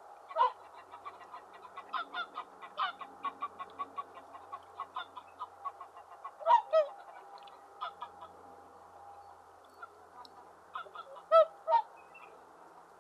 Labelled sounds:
Whooper Swan (Cygnus cygnus)
- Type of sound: call